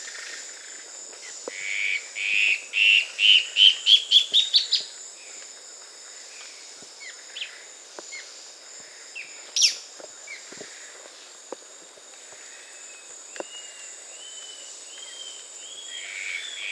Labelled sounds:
Dusky-throated Antshrike (Thamnomanes ardesiacus)
- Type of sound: call, song
- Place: El Eden, Orellana, Orellana, Ecuador
- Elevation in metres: 240
- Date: 2022-01-17 07:00